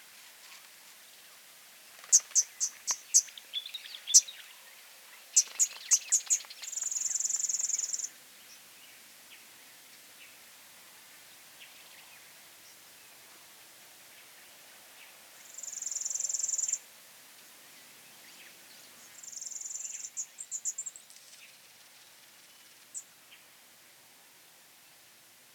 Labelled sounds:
Fire-fronted Bishop (Euplectes diadematus)
- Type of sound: song